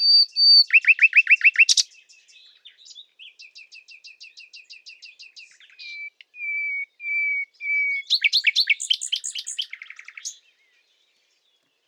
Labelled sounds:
Common Nightingale (Luscinia megarhynchos)
- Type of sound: song